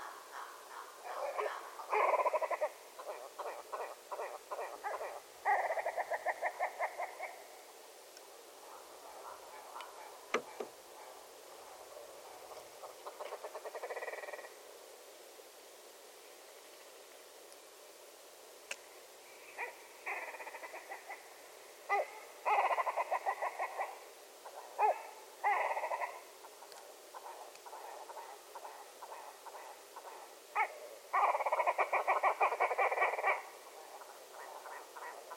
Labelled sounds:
Willow Ptarmigan (Lagopus lagopus)